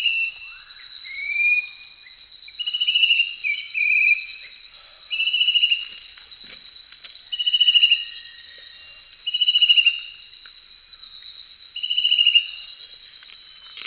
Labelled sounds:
Chestnut-breasted Cuckoo (Cacomantis castaneiventris)
- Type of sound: song